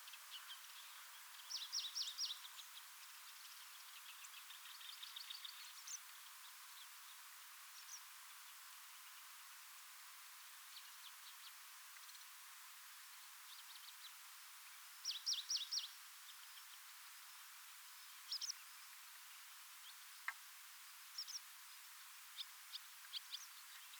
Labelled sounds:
Dusky Warbler (Phylloscopus fuscatus)
- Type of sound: song
- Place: Baikal Ringing Station, Tankhoy, Irkutsk, Russian Federation
- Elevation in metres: 440
- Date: 2018-06-04 07:21